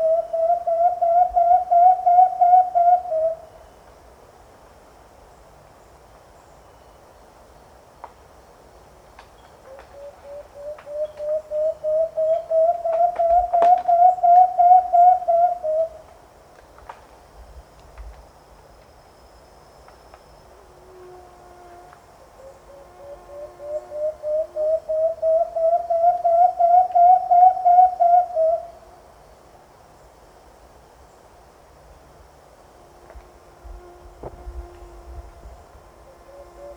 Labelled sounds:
Plain-backed Antpitta (Grallaria haplonota)
- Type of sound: song